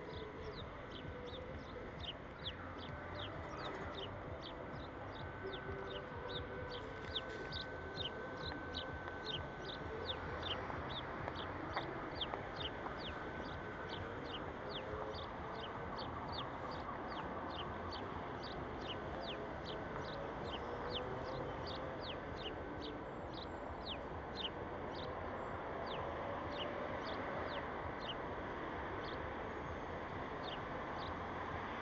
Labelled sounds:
House Sparrow (Passer domesticus)
- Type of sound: song